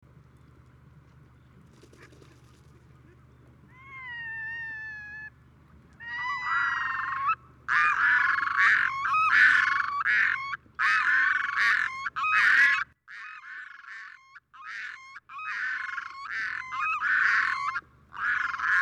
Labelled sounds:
Red-throated Loon (Gavia stellata)
- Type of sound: call, flight call
- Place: Svalbard, Norway
- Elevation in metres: 20
- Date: 1999-07-06
- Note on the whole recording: A cpl